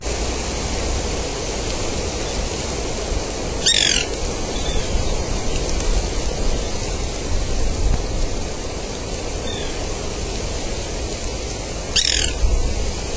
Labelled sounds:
White Woodpecker (Melanerpes candidus)
- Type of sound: song
- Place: Nueva Hespérides, Salto, Uruguay
- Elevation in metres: 40
- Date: 2012-03-09 16:00